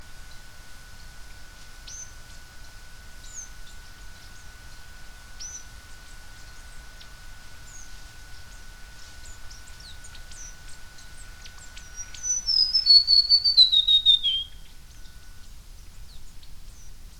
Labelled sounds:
White-rimmed Warbler (Myiothlypis leucoblephara)
- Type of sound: song
- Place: Aparados da Serra, Rio Grande do Sul, Brazil
- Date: 2005-08-05 16:30
- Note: ID certainty 100%. (Archiv. tape 381 side A track 9 seq. A)